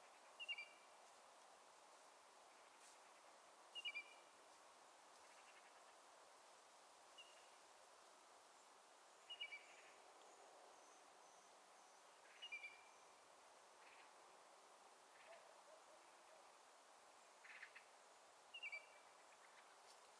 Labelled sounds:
Little Grebe (Tachybaptus ruficollis)
- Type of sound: call